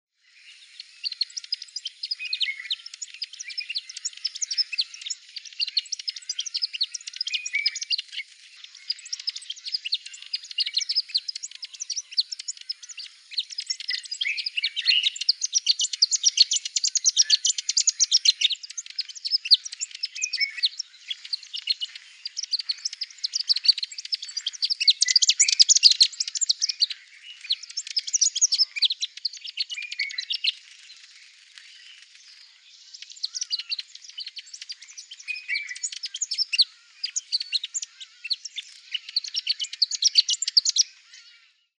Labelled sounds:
Bronzy Sunbird (Nectarinia kilimensis)
- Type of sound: song
- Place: Arusha National Park, Arusha, Tanzania
- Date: 2019-11-08 06:00